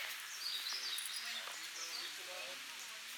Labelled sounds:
Lesser Greenlet (Pachysylvia decurtata)
- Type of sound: song
- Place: ZooMAT, Tuxtla Gutiérrez, Chiapas, Mexico
- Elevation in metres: 700
- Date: 2017-10-24 14:00